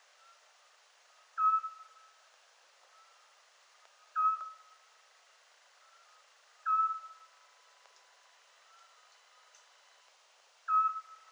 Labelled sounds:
Eurasian Scops Owl (Otus scops)
- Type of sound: song
- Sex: male
- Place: Barcaggio, France
- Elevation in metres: 50
- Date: 2023-06-26 22:00
- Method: in the hand
- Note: several singers